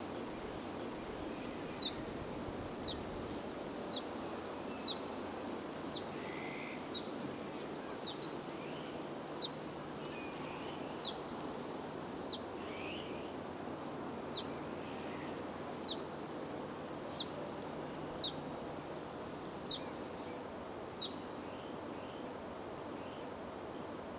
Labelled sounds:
Hume's Leaf Warbler (Phylloscopus humei)
- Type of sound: call
- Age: adult
- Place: Quinta do Marim, Olhão, Faro, Portugal
- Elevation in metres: 10
- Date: 2020-11-23 10:00